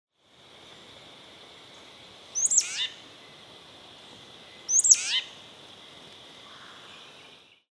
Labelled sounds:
Tufted Titmouse (Baeolophus bicolor)
- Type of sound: call
- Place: Heron Pond Preserve, Shawnee National Forest, Johnson County, Illinois, United States
- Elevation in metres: 140
- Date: 2015-06-08 16:06
- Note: in cypress swamp